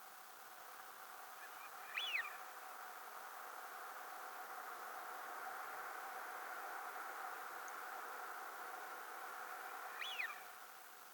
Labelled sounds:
Eurasian Wigeon (Mareca penelope)
- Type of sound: call
- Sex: male
- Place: Tacumshin Lake (East End), County Wexford, Ireland
- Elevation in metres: 0
- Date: 2024-01-07 19:30